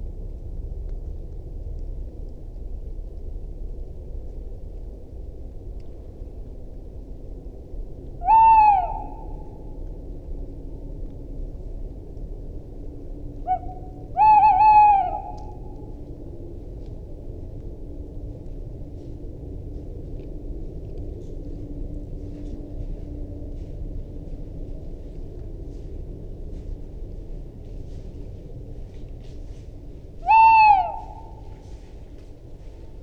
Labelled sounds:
Tawny Owl (Strix aluco)
- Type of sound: song